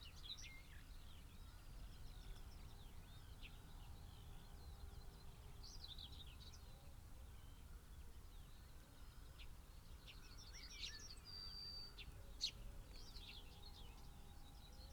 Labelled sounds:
Common Whitethroat (Curruca communis)
- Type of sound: song